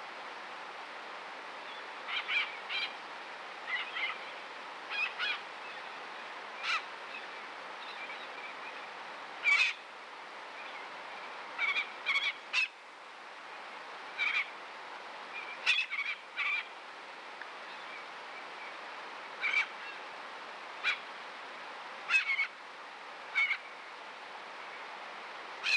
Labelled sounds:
Golden-plumed Parakeet (Leptosittaca branickii)
- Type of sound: call